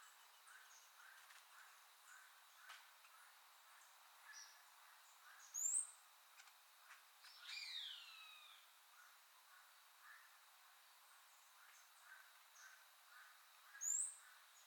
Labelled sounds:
Orange-breasted Fruiteater (Pipreola jucunda)
- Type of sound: call